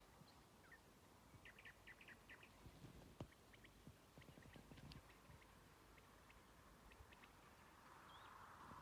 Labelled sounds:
Common Quail (Coturnix coturnix)
- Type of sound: song
- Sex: male
- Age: adult
- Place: Kalmar, Kalmar, Kalmar County, Sweden
- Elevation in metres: 10
- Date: 2022-06-11 22:33